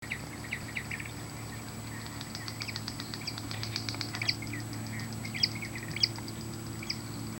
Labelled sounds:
Many-colored Rush Tyrant (Tachuris rubrigastra)
- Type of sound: call, song
- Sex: female, male
- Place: Vale do Canal São Gonçalo - Rio Grande, Rio Grande do Sul, Brazil
- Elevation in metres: 0
- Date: 2007-08-05 10:15